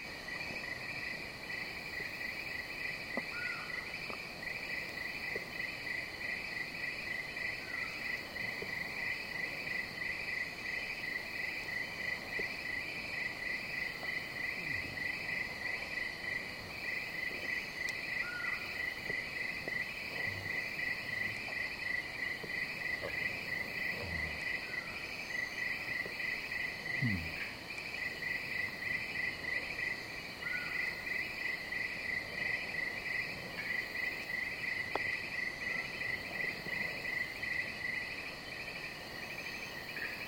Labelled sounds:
Sao Tome Scops Owl (Otus hartlaubi)
- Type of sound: call